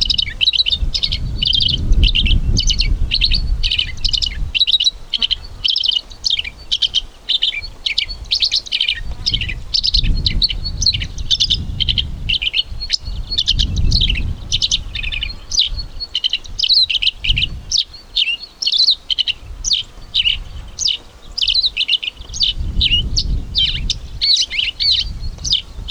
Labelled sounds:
Melodious Lark (Mirafra cheniana)